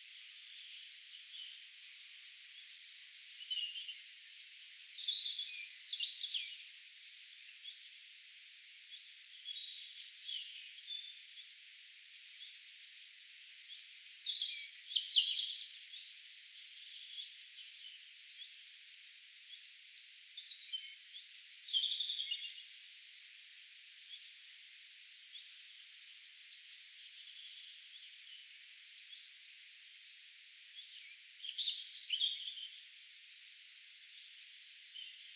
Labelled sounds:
European Robin (Erithacus rubecula)
- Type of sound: song